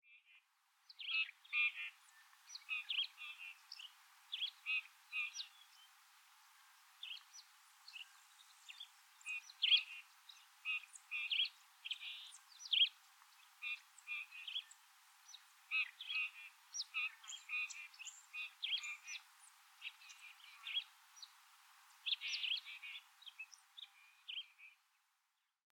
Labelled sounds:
Southern Fiscal (Lanius collaris)
- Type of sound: call
- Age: adult
- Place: City of Matlosana (near Klerksdorp), Southern DC, North West, South Africa
- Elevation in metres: 1400
- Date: 2022-03-16 08:30
- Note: Calling from scattered thornveld